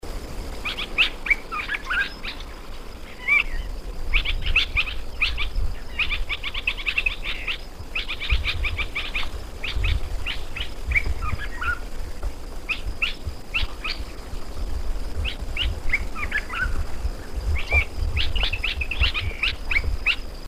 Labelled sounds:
Dark-capped Bulbul (Pycnonotus tricolor)
- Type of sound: call, song
- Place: Udekwa ranger station, Iringa, Tanzania
- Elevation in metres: 1000
- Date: 2011-10-28 10:35